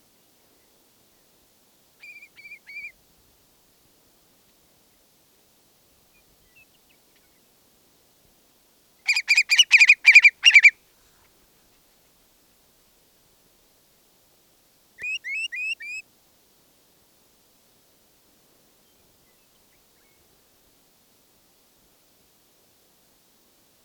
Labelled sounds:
Long-billed Curlew (Numenius americanus)